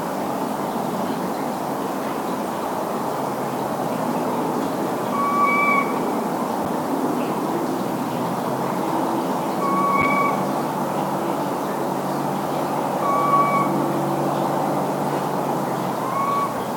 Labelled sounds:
Northern Saw-whet Owl (Aegolius acadicus)